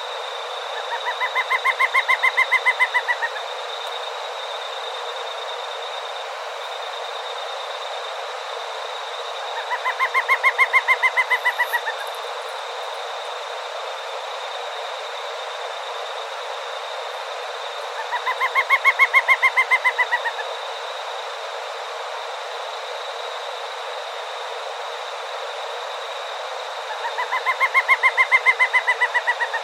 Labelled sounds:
Koepcke's Screech Owl (Megascops koepckeae)
- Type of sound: song